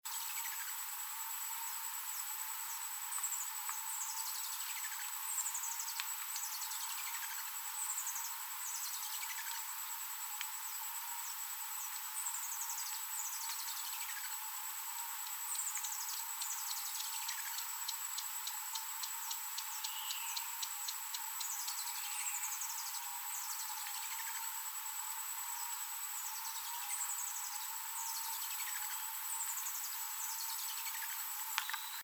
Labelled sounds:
Bronzy Hermit (Glaucis aeneus)
- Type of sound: song
- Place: 17km NW Pedro Vicente Maldonado, Pichincha, Ecuador
- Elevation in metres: 370
- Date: 1997-07-16 11:30
- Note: Natural song from unseen bird in understory of tall secondary forest. IDed later